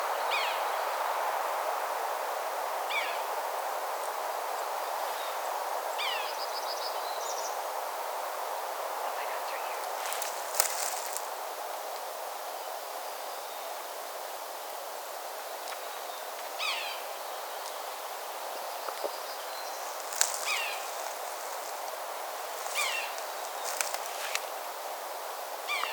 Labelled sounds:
Red-breasted Sapsucker (Sphyrapicus ruber)
- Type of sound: call
- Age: adult
- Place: Buck Peak Area, Klamath County, Oregon, United States
- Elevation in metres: 1400
- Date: 2021-06-03 12:17